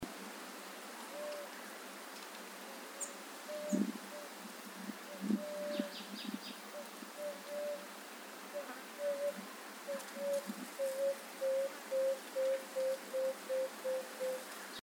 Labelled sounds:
Blue-spotted Wood Dove (Turtur afer)
- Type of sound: song
- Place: Coagri, Quinhámel, Biombo, Guinea-Bissau
- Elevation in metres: 10
- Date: 2019-03-09 11:00